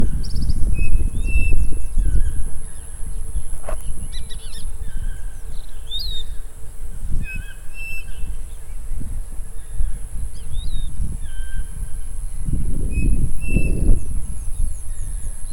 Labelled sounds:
Striped Cuckoo (Tapera naevia)
- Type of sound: song
- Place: Fields near Dos Brazos Osa Peninsula, Costa Rica
- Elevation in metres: 30
- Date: 2020-03-06 16:00